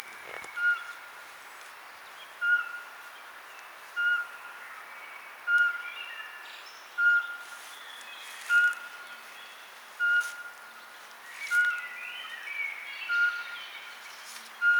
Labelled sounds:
Eurasian Pygmy Owl (Glaucidium passerinum)
- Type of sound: song
- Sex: male
- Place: Gmina Chocianów, Polkowice County, Województwo dolnośląskie, Poland
- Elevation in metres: 160
- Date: 2022-03-26 18:00